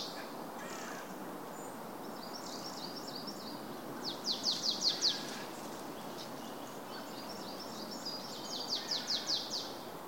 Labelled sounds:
Marsh Tit (Poecile palustris)
- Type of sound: call